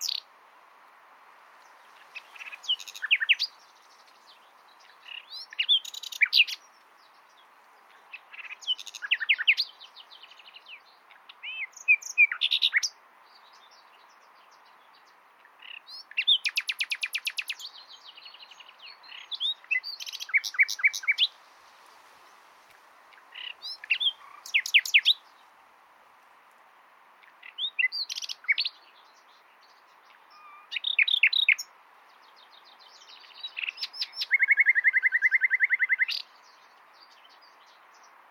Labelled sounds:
Common Nightingale (Luscinia megarhynchos)
- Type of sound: song